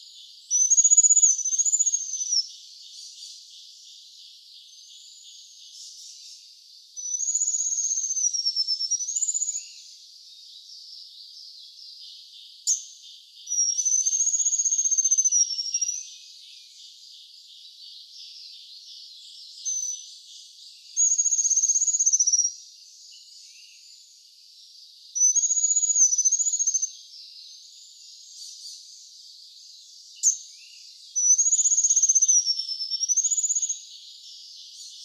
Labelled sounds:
Cryptic Flycatcher (Ficedula crypta)
- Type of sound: song
- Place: Davao City, Davao del Sur, Davao Region, Philippines
- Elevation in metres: 800
- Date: 2016-03-27 06:00